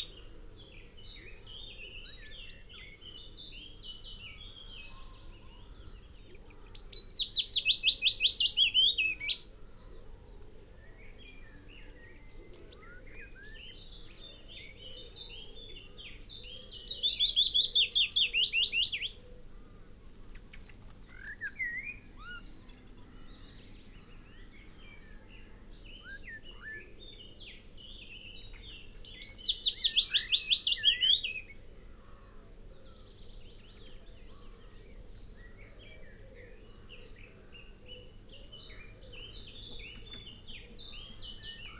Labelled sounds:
Willow Warbler (Phylloscopus trochilus)
- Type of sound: song